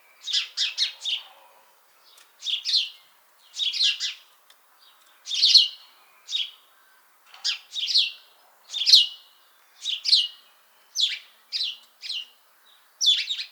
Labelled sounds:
House Sparrow (Passer domesticus)
- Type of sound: song